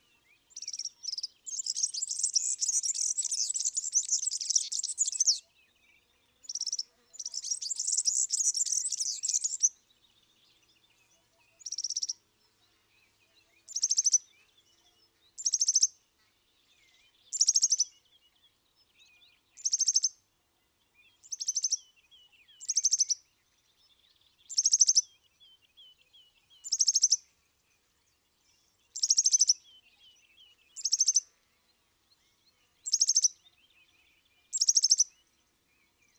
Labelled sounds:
European Serin (Serinus serinus)
- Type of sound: call, song
- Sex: male
- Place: Arrondissement de Prades (near Arboussols), Pyrénées-Orientales, Occitanie, France
- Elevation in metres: 600
- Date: 2021-03-28 09:05